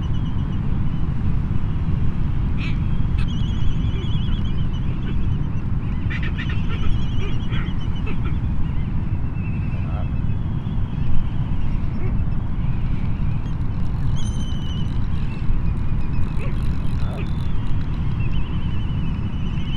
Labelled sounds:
Red-tailed Tropicbird (Phaethon rubricauda)
- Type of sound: call